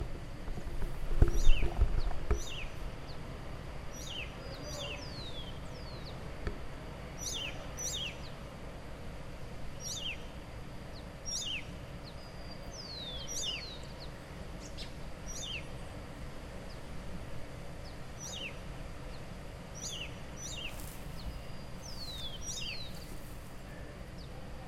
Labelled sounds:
Great Thrush (Turdus fuscater)
- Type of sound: call, song
- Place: Santa Rosa de Osos, Antioquia, Colombia
- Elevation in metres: 2600
- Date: 2016-08-30 17:30
- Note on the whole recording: Many individuals were sighted on Andean scrub and secondary vegetation near a highway between Santa Rosa de Osos and Lllanos de Cuiba. Recording distance was aprox 6 meters